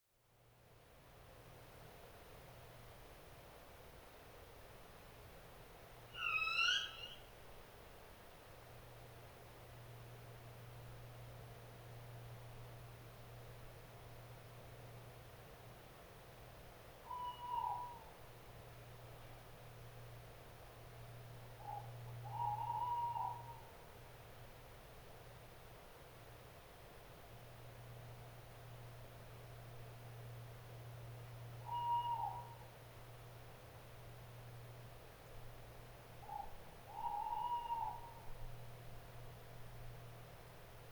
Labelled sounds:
Tawny Owl (Strix aluco)
- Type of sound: call, song
- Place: Merselo, Venray, Limburg, Netherlands
- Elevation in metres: 30
- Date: 2018-09-01 04:00
- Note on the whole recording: Nightrecording female and male